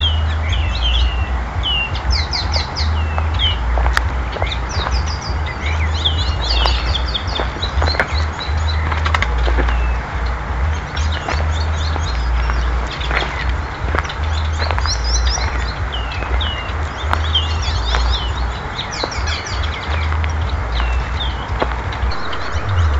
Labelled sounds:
Carib Grackle (Quiscalus lugubris)
- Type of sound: call, song
- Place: Jiménez, Lara, Venezuela
- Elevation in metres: 700
- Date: 2011-03-17 07:30